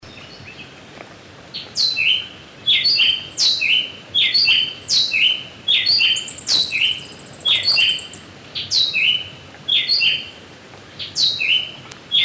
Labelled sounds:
Grey-breasted Wood Wren (Henicorhina leucophrys)
- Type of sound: song
- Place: Pichincha: Tandayapa ridge 3 km SSW Tandayapa, Ecuador
- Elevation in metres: 2250
- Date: 1997-03-25